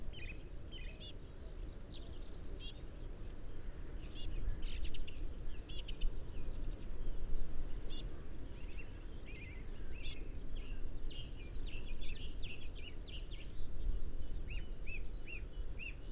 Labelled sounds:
Eurasian Blue Tit (Cyanistes caeruleus)
- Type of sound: call
- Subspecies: obscurus
- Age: adult
- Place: Ryedale District, (near Helperthorpe), North Yorkshire, England, United Kingdom
- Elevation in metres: 90
- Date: 2021-02-20 08:28
- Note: Blue tit call ... dpa 4060s in parabolic on tripod to MixPre3 ... not edited ... background noise